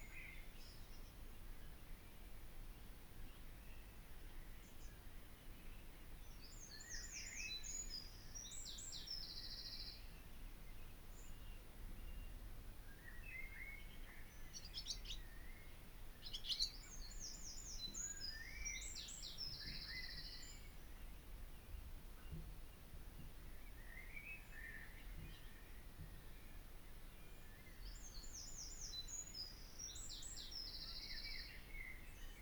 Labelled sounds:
Barn Swallow (Hirundo rustica)
- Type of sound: song